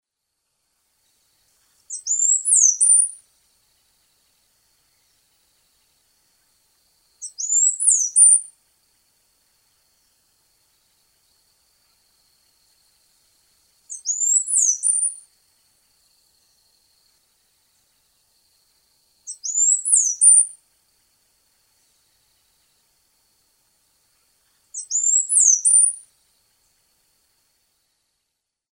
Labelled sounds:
White-browed Brushfinch (Arremon torquatus)
- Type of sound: song
- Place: Serrania de Acambuco, Tartagal, Salta, Argentina
- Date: 2005-07-02